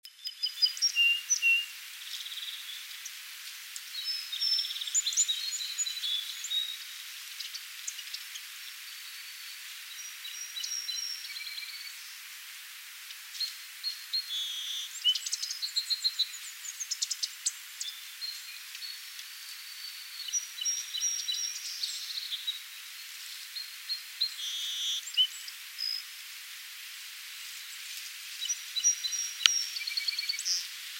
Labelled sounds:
Song Sparrow (Melospiza melodia)
- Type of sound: call, song
- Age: adult
- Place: Valley Forge National Historical Park, Montgomery County, Pennsylvania, United States
- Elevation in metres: 60
- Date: 2019-03-15 12:58